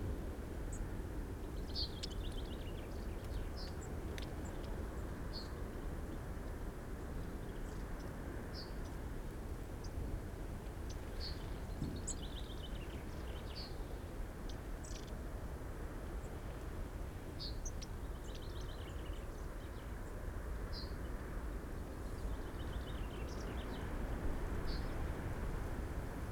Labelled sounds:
Long-tailed Tit (Aegithalos caudatus)
- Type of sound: call